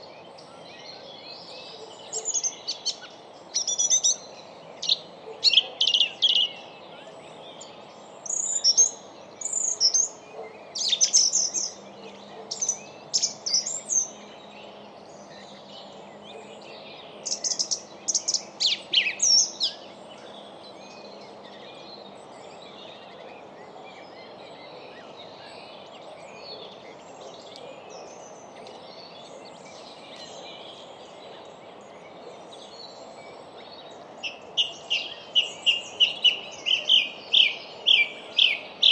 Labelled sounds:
Song Thrush (Turdus philomelos)
- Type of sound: song